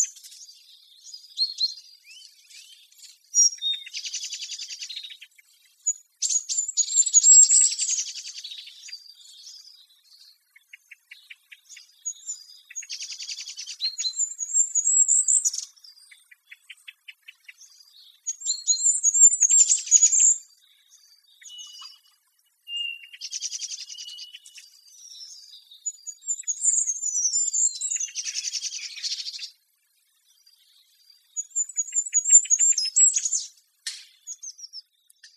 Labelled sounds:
Goldcrest (Regulus regulus)
- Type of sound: song